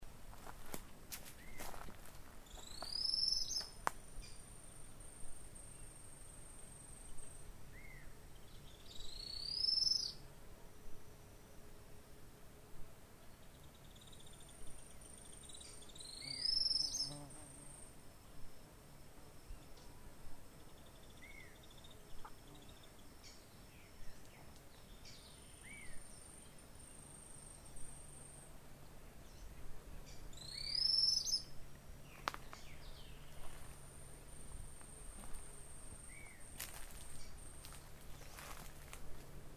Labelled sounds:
Plain Inezia (Inezia inornata)
- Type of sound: song
- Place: Estancia La Sirena, Ruta 40 y 42, San Martin, Corrientes, Argentina
- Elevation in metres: 40
- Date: 2011-11-27